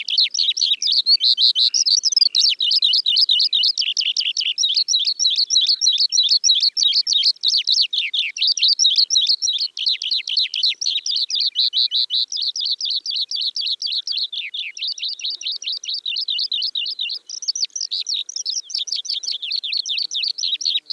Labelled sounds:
Eurasian Skylark (Alauda arvensis)
- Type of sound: song
- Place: Kabansky District, Buryatiya Republits, Russian Federation
- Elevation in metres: 460
- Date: 2019-06-23 05:00